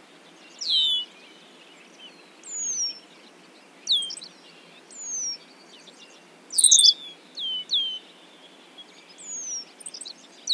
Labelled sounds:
Henslow's Sparrow (Centronyx henslowii)
- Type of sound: song